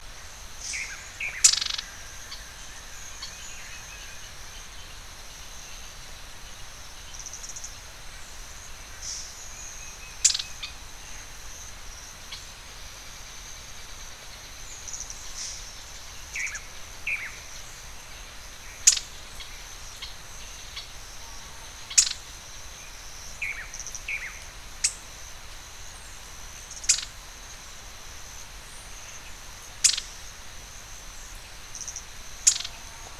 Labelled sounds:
Bahia Spinetail (Synallaxis cinerea)
- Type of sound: call, song
- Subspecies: cinerea
- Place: Boa Nova humid area, Bahia, Brazil
- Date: 2004-02-04 17:30
- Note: ID certainty 80%. (Archiv. tape 307 side A track 37 seq. A)